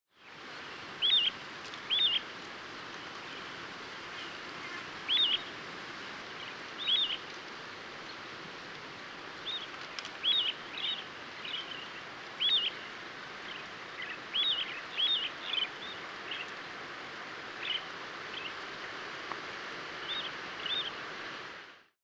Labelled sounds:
Swallow-tailed Bee-eater (Merops hirundineus)
- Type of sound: call
- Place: Kiang West, Lower River, Gambia
- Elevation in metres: 40
- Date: 2018-06-20 17:00
- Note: Quite some noise by strong afternoon winds